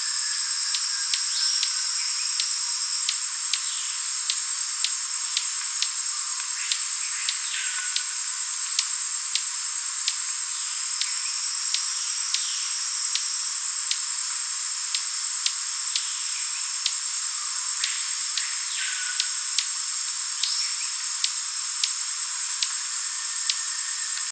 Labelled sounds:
Fork-tailed Woodnymph (Thalurania furcata)
- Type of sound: call